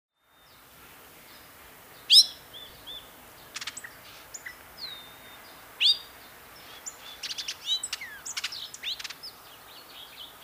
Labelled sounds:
Hooded Oriole (Icterus cucullatus)
- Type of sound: call, song
- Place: Monument Rd and nearby trails, Tijuana River Valley, San Diego, California, United States
- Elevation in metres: 10
- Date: 2019-07-02 07:23